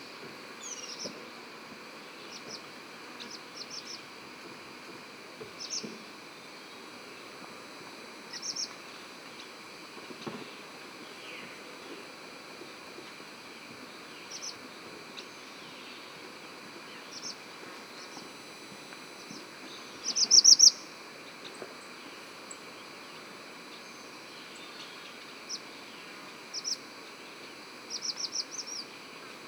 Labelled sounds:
Grey-chinned Minivet (Pericrocotus solaris)
- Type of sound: call
- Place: Nanheng, Taiwan
- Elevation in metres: 2000
- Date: 2020-06-16 09:00